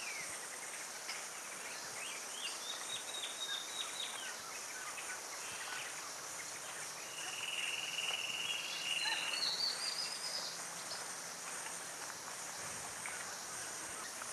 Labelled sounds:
Dot-winged Antwren (Microrhopias quixensis)
- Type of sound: song